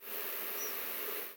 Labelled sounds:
European Pied Flycatcher (Ficedula hypoleuca)
- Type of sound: nocturnal flight call
- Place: Bardanac (near Pessac), Gironde, Nouvelle-Aquitaine, France
- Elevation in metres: 30
- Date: 2021-08-13 05:00